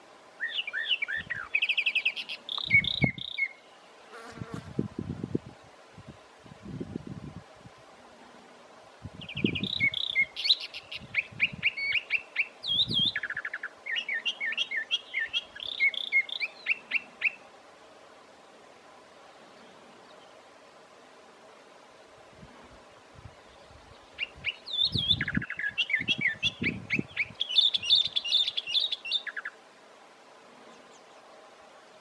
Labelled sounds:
Eastern Orphean Warbler (Curruca crassirostris)
- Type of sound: song